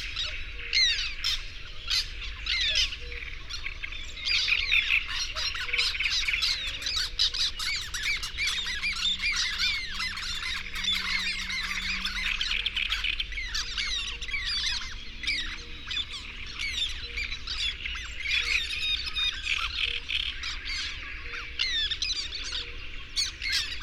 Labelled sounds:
Black Tern (Chlidonias niger)